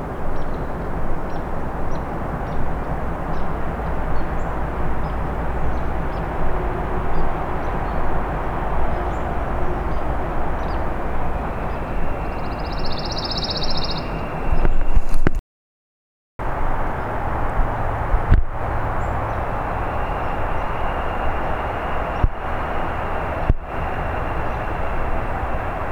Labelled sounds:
Pine Warbler (Setophaga pinus)
- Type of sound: song